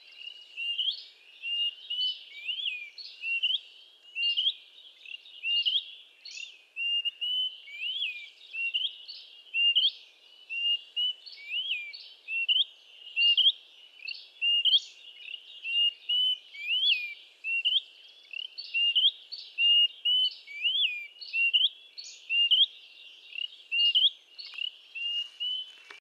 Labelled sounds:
Greater Pewee (Contopus pertinax)
- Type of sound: dawn song